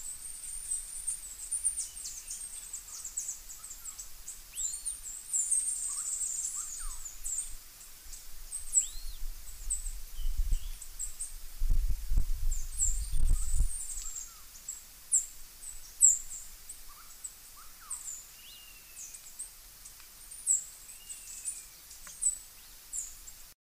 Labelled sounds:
Brassy-breasted Tanager (Tangara desmaresti)
- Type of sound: song